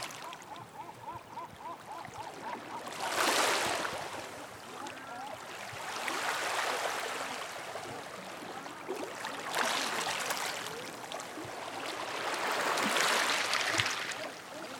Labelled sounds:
Yellow-footed Gull (Larus livens)
- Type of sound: call
- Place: Isla Santa Catalina, Baja California Sur, Mexico
- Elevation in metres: 5
- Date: 2019-02-16 08:24